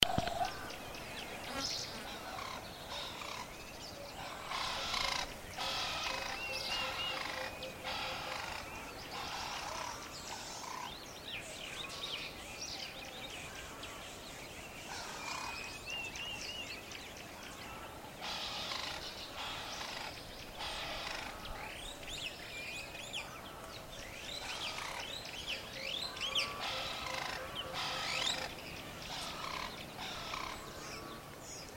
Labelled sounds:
Ring-necked Dove (Streptopelia capicola)
- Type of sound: call, flight call
- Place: Ol Pajeta Conservancy, Laikipia, Kenya
- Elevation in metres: 1800
- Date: 2015-05-03 07:30